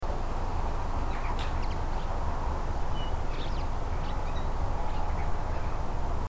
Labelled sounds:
Common Linnet (Linaria cannabina)
- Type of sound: flight call
- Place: Otegem, Belgium
- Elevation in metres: 30
- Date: 2023-10-14 10:43